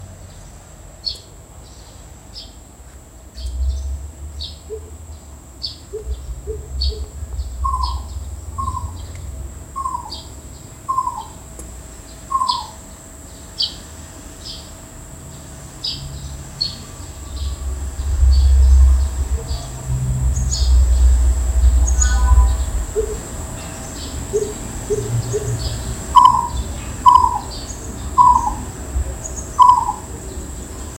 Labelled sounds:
Lesser Coucal (Centropus bengalensis)
- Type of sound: call
- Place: Stapok area of Batu Kawa, Bahagian Kuching, Sarawak, Malaysia
- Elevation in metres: 20
- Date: 2018-12-10 09:43
- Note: Raw recording of a bird hidden in dense undergrowth. Playback was not used until after the recording to which it responded